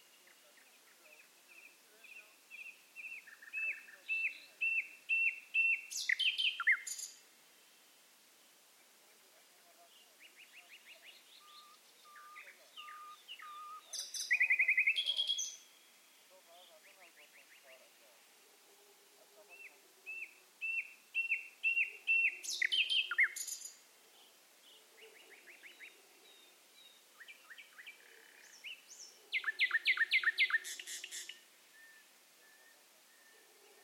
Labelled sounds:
Common Nightingale (Luscinia megarhynchos)
- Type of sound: song